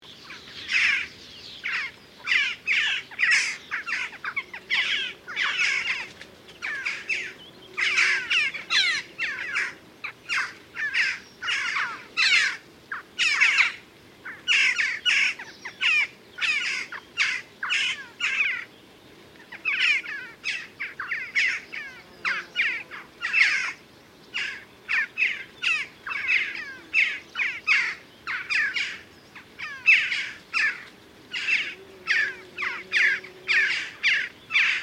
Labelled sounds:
Western Jackdaw (Coloeus monedula)
- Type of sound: call
- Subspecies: spermologus
- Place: Horni Lipka, Kralicky Sneznik Mts., Eastern Bohemia, Czech Republic
- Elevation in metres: 545
- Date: 2009-06-19 9:45
- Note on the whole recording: Call of flock on the meadow and flying away later